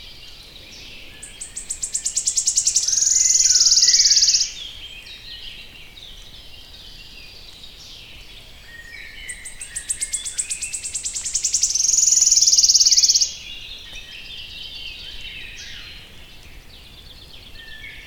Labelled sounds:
Wood Warbler (Phylloscopus sibilatrix)
- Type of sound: song
- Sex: male
- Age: adult
- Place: Arrondissement de Poitiers (near Quinçay), Vienne, Nouvelle-Aquitaine, France
- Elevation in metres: 130
- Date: 2021-05-07 11:30
- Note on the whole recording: Mixed forest. Song from an unpaired male